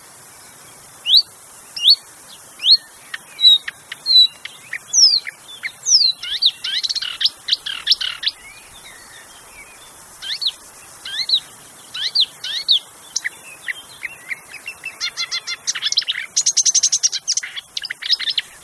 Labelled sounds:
Marsh Warbler (Acrocephalus palustris)
- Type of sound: song